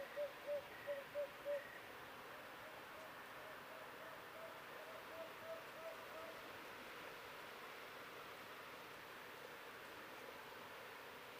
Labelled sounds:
Whiskered Screech Owl (Megascops trichopsis)
- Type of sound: song